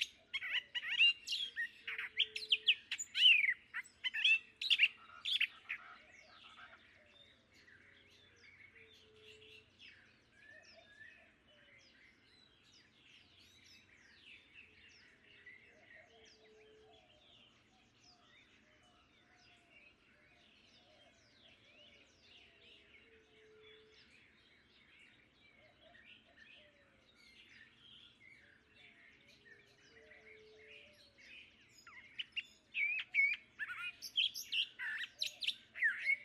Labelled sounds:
Long-billed Thrasher (Toxostoma longirostre)
- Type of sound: song